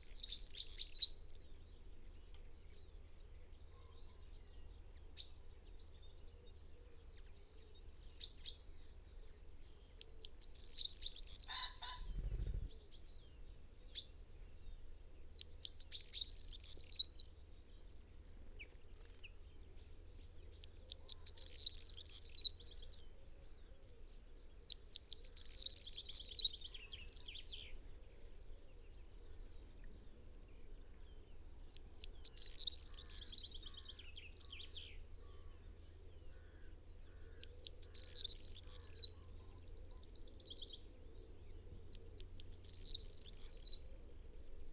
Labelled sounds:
Corn Bunting (Emberiza calandra)
- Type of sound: song